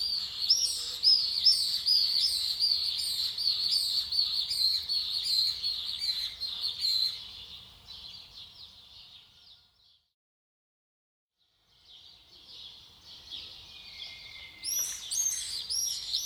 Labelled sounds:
Pallid Swift (Apus pallidus)